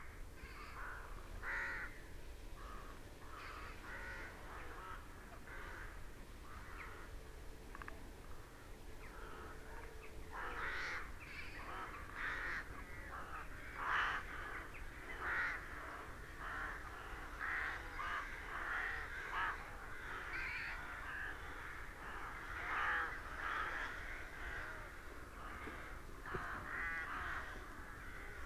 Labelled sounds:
Rook (Corvus frugilegus)
- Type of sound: call, flight call
- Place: Ryedale District (near Helperthorpe), North Yorkshire, England, United Kingdom
- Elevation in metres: 110
- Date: 2015-12-27 08:11